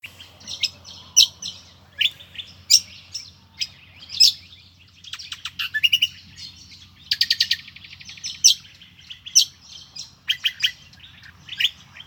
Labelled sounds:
Brown Honeyeater (Lichmera indistincta)
- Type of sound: song
- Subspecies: indistincta
- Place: Nightcliff, Darwin Municipality, Northern Territory, Australia
- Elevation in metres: 10
- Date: 2021-07-23 06:39